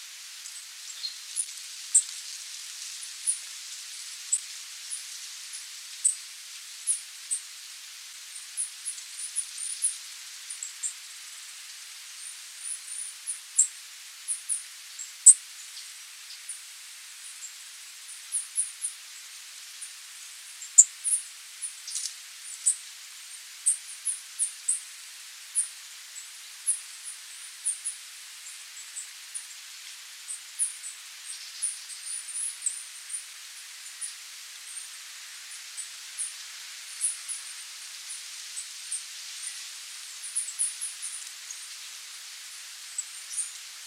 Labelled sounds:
Bolivian Brushfinch (Atlapetes rufinucha)